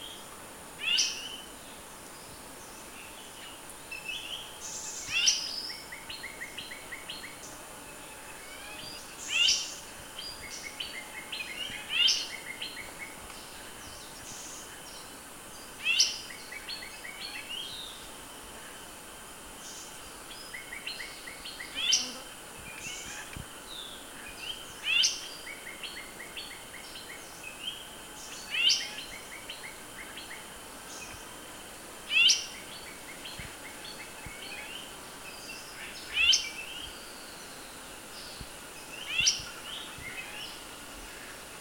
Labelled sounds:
Olive Bulbul (Iole viridescens)
- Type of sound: call
- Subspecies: viridescens
- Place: KM90 Blind Area, Mae Wong NP, Thailand
- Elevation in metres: 1300
- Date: 2014-03-07 15:40
- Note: One bird high up in big tree along the road below Khun Nam Yen at 1250m